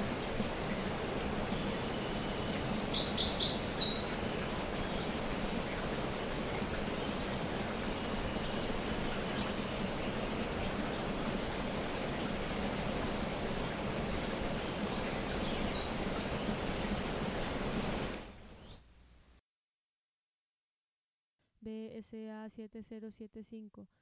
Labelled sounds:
Dusky-headed Brushfinch (Atlapetes fuscoolivaceus)
- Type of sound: song